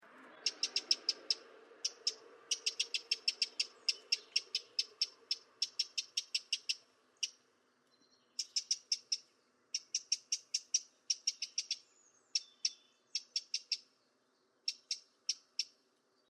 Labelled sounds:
Eurasian Wren (Troglodytes troglodytes)
- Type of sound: call
- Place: Port del Bruc, Anoia, Catalonia, Spain
- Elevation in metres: 600
- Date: 2011-03-11 08:00